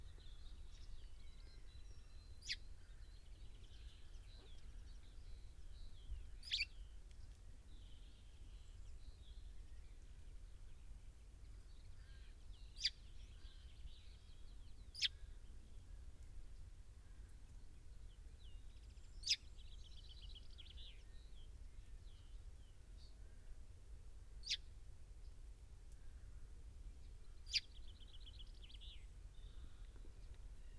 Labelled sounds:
Eurasian Tree Sparrow (Passer montanus)
- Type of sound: call
- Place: Ryedale District (near West Heslerton), North Yorkshire, England, United Kingdom
- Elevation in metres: 170
- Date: 2016-04-12 08:06